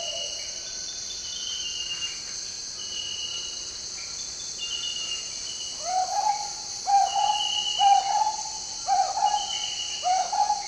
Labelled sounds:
Marbled Wood Quail (Odontophorus gujanensis)
- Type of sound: song